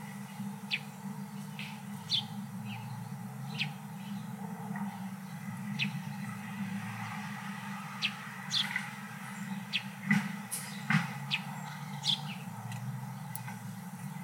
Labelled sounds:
Eurasian Tree Sparrow (Passer montanus)